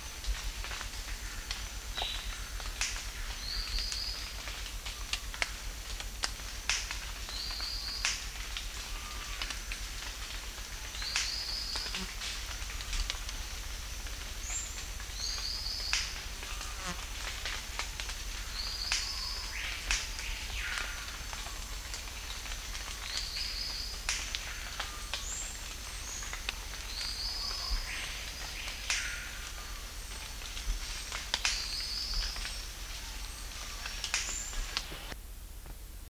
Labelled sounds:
Scaled Ground Cuckoo (Neomorphus squamiger)
- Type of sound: bill-snapping